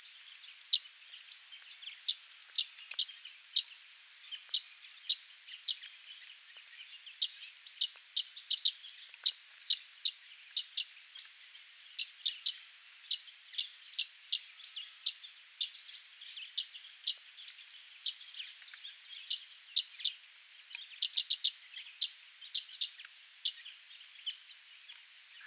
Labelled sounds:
Rufous-capped Warbler (Basileuterus rufifrons)
- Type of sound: call
- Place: Tlalpan (near Ciudad de México), Ciudad de México, Mexico
- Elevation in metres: 2300
- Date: 2020-10-31 07:00